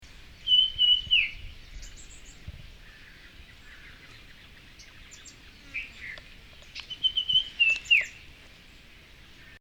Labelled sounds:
Common Iora (Aegithina tiphia)
- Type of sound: song
- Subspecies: humei
- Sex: male
- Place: Ramdara, Pune, Maharashtra, India
- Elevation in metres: 600
- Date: 2014-09-15 12:41
- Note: The call of male Common Iora as it landed on a ficus tree